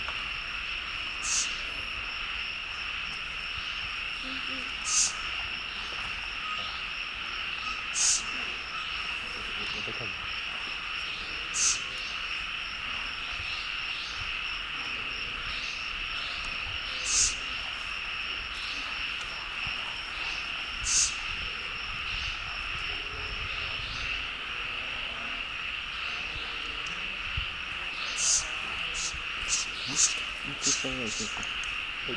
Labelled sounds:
Collared Scops Owl (Otus lettia)
- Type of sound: begging call, call
- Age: juvenile
- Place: Yongchang Elementary School, Taiwan
- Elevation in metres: 240
- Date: 2021-05-06 21:00